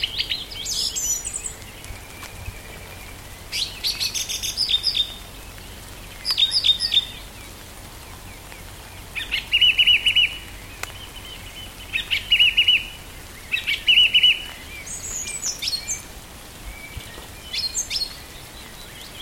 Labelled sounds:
Song Thrush (Turdus philomelos)
- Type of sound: song